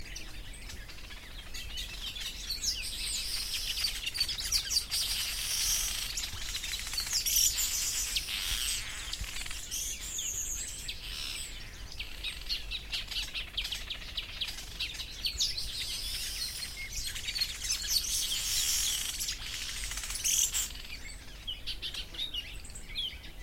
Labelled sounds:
Village Weaver (Ploceus cucullatus)
- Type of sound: song
- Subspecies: cucullatus
- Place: Yamoussoukro, Lacs, Ivory Coast
- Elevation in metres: 260
- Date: 2014-12-16 13:30